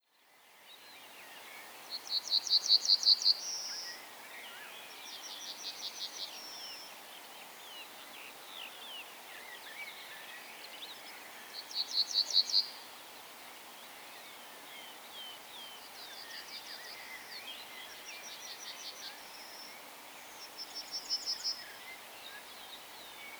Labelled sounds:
Yellowhammer (Emberiza citrinella)
- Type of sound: song
- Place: Aidu, Lüganuse parish, Ida-Viru maakond, Estonia
- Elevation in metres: 50
- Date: 2020-05-19 04:00
- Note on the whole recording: Several birds singing. Poor recording but depicts some variation of the local dialect